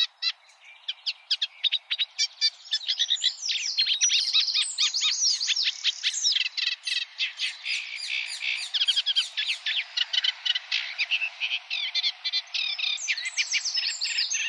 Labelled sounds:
Eurasian Reed Warbler (Acrocephalus scirpaceus)
- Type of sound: song